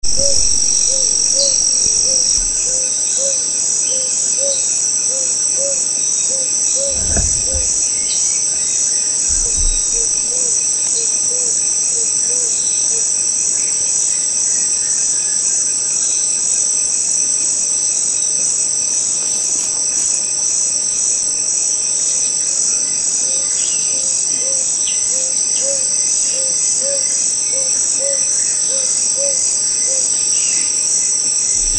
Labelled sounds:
Narina Trogon (Apaloderma narina)
- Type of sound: song
- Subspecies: constantia
- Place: Atewa Range, Sagyimase, Ghana
- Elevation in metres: 500
- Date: 2010-03-10
- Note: Two birds seen here in the mist of the Atewa Range